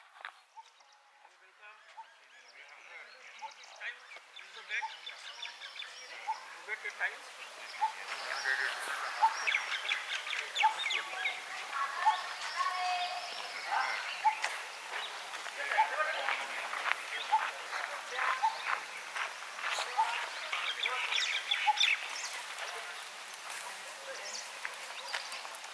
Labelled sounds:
Coppersmith Barbet (Psilopogon haemacephalus)
- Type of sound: call
- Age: adult
- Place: Thane (near Tanasa), Konkan Division, Maharashtra, India
- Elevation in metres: 120
- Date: 2023-02-08 08:30
- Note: Several calls from single individual. Considerable noise from local villagers walking on nearby road